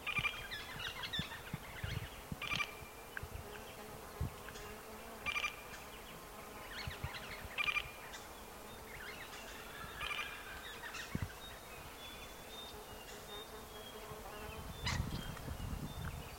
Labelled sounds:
Red-capped Parrot (Purpureicephalus spurius)